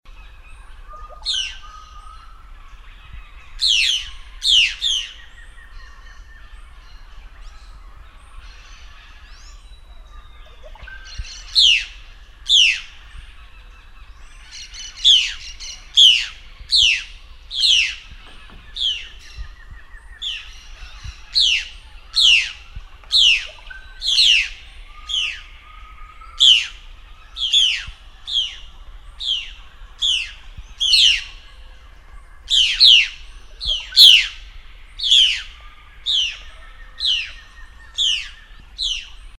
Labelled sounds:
Violaceous Jay (Cyanocorax violaceus)
- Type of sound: call
- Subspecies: violaceus
- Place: Tipishca Lodge, Madre de Dios, Peru
- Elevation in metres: 150
- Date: 2009-09-25 05:25